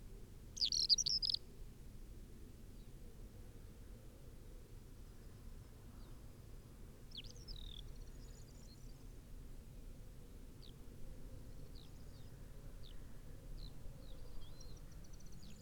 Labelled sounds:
Eurasian Skylark (Alauda arvensis)
- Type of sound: flight call
- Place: Ryedale District (near West Lutton), North Yorkshire, England, United Kingdom
- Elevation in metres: 110
- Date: 2014-07-17 06:47